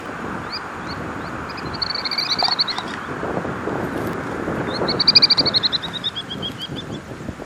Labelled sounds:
Common Miner (Geositta cunicularia)
- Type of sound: song
- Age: adult
- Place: Mostardas, Rio Grande do Sul, Brazil
- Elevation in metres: 10
- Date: 2021-11-10 8:04